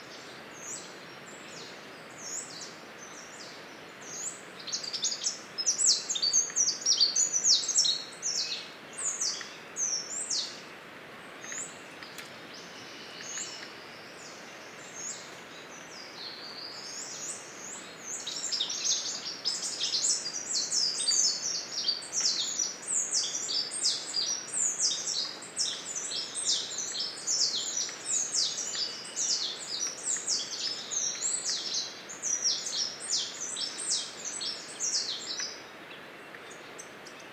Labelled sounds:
Canary Flyrobin (Devioeca papuana)